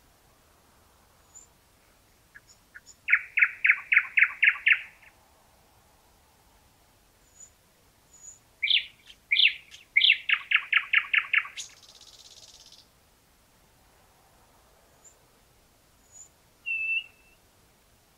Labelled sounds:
Thrush Nightingale (Luscinia luscinia)
- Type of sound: song